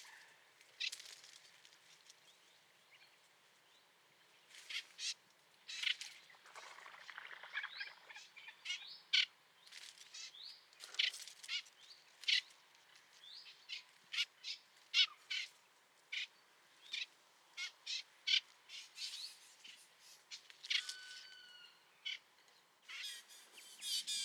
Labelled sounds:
Eurasian Reed Warbler (Acrocephalus scirpaceus)